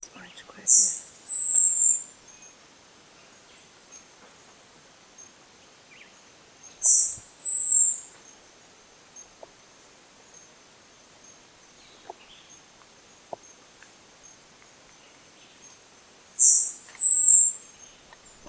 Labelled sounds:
Yellow-shouldered Grassquit (Loxipasser anoxanthus)
- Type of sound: song
- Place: Ecclesdown, Portland, Jamaica
- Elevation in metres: 220
- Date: 2010-04-12 13:21